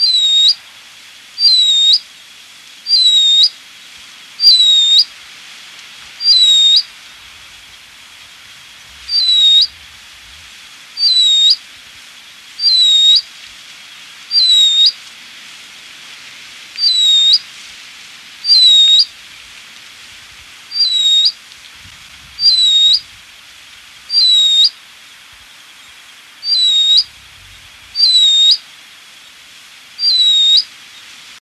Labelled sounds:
Band-winged Nightjar (Systellura longirostris)
- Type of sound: song